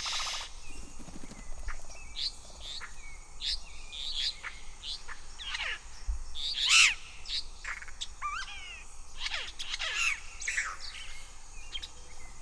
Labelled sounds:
Yellow-rumped Cacique (Cacicus cela)